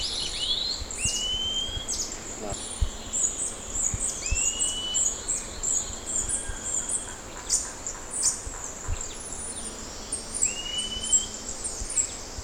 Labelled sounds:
Grey-capped Tyrannulet (Phyllomyias griseocapilla)
- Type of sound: song
- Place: Paraty, Rio de Janeiro, Brazil
- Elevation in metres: 1100
- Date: 2016-12-19 07:00